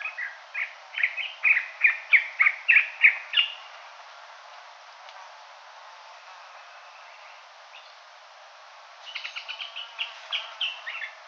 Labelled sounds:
Yellow-whiskered Greenbul (Eurillas latirostris)
- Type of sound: song